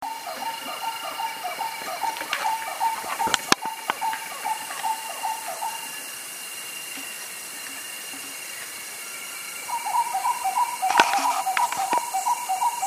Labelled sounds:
Spot-winged Wood Quail (Odontophorus capueira)
- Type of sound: metros song
- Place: Praia Grande, Santa Catarina, Brazil
- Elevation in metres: 200
- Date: 2016-11-10 07:30